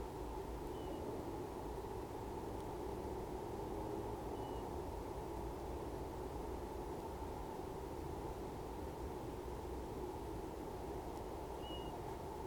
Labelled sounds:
European Golden Plover (Pluvialis apricaria)
- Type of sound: nocturnal flight call
- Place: Great Britain (near Allesley), West Midlands, England, United Kingdom
- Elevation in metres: 100
- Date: 2020-10-09 19:27